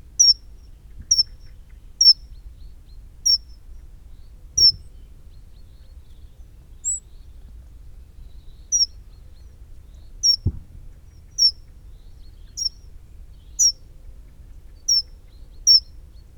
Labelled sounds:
Dunnock (Prunella modularis)
- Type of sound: call